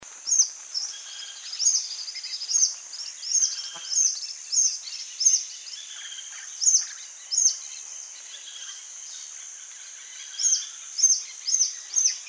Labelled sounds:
Olive-spotted Hummingbird (Talaphorus chlorocercus)
- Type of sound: song
- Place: Isla Islandia, Loreto, Peru
- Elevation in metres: 80
- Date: 2013-07-31 09:00
- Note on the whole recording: Natural song from a bird (different from XC144758) perched on dead branch in second growth by edge of village on old river island. Simultaneously being recorded by Bret Whitney